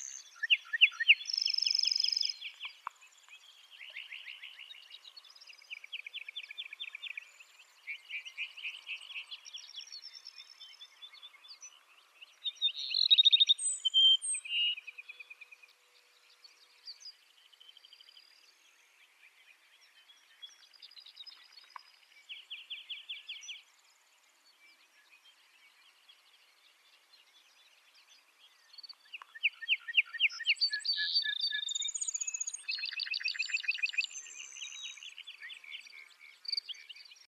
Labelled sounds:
Lark Bunting (Calamospiza melanocorys)